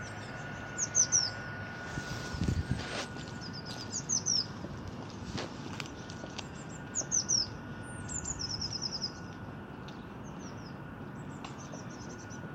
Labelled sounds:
Eurasian Blue Tit (Cyanistes caeruleus)